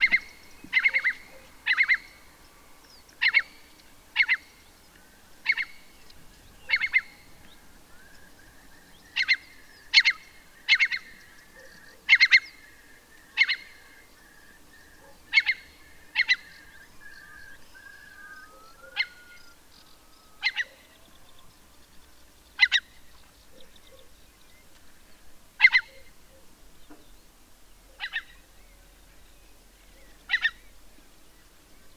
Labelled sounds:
Eurasian Curlew (Numenius arquata)
- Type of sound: alarm call, flight call
- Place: Montmartin-en-Graignes, Manche, Normandie, France
- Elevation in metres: 0
- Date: 2019-04-25 22:00